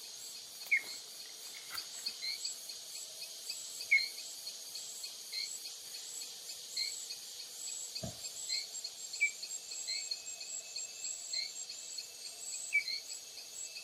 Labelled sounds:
Black-chested Tyrant (Taeniotriccus andrei)
- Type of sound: song
- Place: Cidelândia, Reserva da Suzano, Maranhão: BR, Brazil
- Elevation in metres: 320
- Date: 2022-12-03 15:39